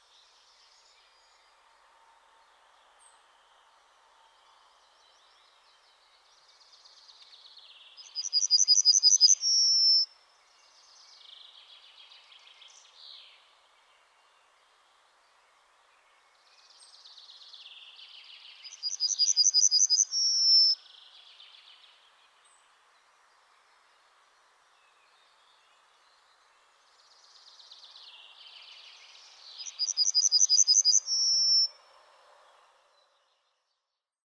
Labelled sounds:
Yellowhammer (Emberiza citrinella)
- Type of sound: song